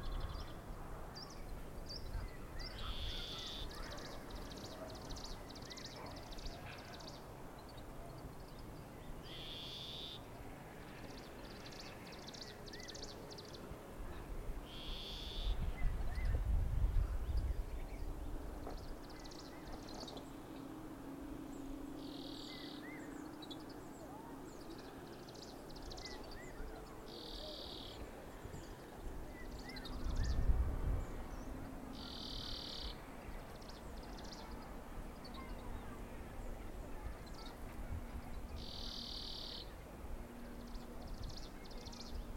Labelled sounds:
Black-headed Greenfinch (Chloris ambigua)